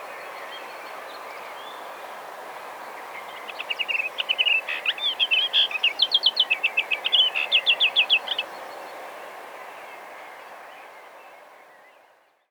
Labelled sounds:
Booted Warbler (Iduna caligata)
- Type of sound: song